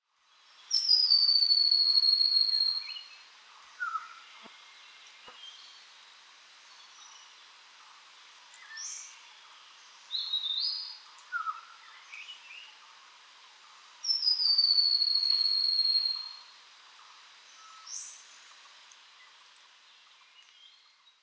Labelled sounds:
Grey-throated Babbler (Stachyris nigriceps)
- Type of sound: song
- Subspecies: yunnanensis
- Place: Nam Kat Yorla Pa (waterfall road), Oudomxay, Laos
- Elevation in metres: 900
- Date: 2024-03-31 08:45